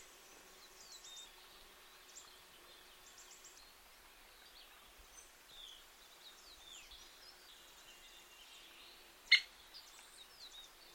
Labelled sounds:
Crimson-breasted Woodpecker (Dryobates cathpharius)
- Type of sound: call